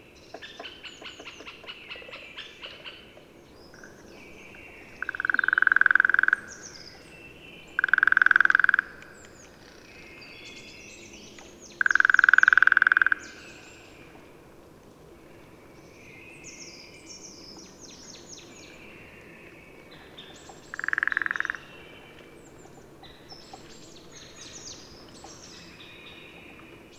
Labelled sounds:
Lesser Spotted Woodpecker (Dryobates minor)